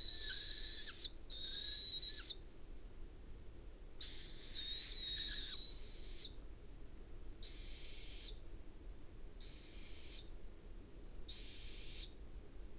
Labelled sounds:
Little Owl (Athene noctua)
- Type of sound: call